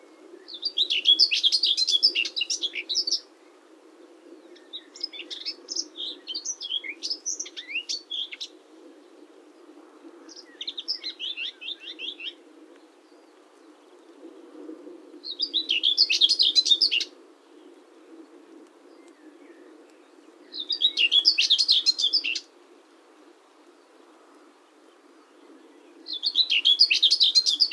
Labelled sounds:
Common Whitethroat (Curruca communis)
- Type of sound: song
- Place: Leppin, Mecklenburg-Strelitz., Germany
- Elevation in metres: 60
- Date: 2011-06-22 15:00